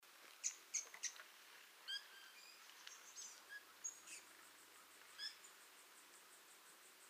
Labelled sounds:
Berylline Hummingbird (Saucerottia beryllina)
- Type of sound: call
- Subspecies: viola
- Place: Minas Nuevas, Álamos, Sonora, Mexico
- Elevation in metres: 400
- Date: 2014-12-22 08:47
- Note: Arroyo Aquamarina; interaction in flight of two birds; wintering birds (altitudinal migrant)